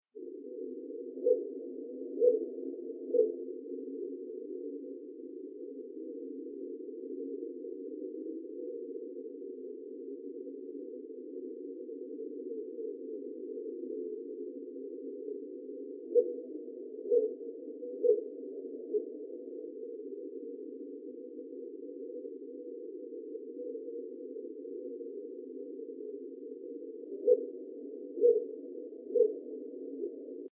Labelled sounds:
Mottled Owl (Strix virgata)
- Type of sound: song
- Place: Condominios San Luis, San Salvador, S.S., El Salvador
- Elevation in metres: 750
- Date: 2013-09-25 20:30